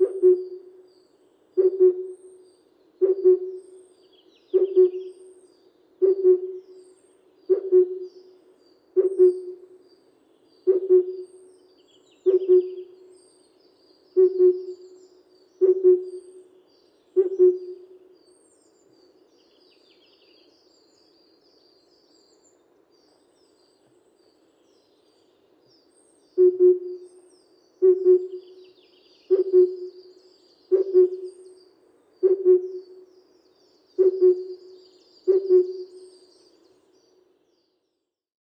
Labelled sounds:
Oriental Cuckoo (Cuculus optatus)